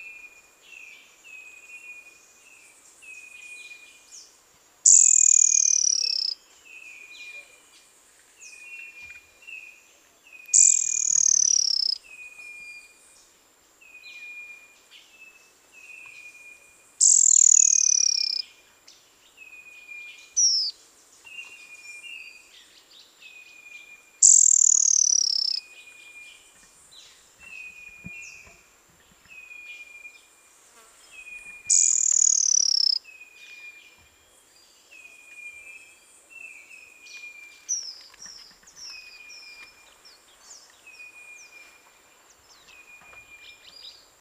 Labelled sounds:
Slate-throated Gnatcatcher (Polioptila schistaceigula)